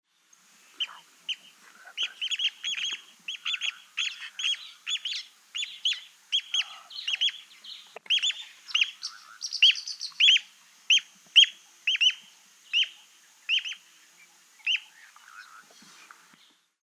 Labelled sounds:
White-crowned Lapwing (Vanellus albiceps)
- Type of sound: flight call
- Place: Ruaha National Park, Iringa, Tanzania
- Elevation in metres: 800
- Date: 2011-11-02 08:05
- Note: Three individuals calling in flight